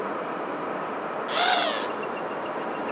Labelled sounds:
Eurasian Collared Dove (Streptopelia decaocto)
- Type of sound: call
- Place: Montpellier, Hérault, Occitanie, France
- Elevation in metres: 30
- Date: 2020-04-10 08:21
- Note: LS12 + Sennheiser ME66. Raw recording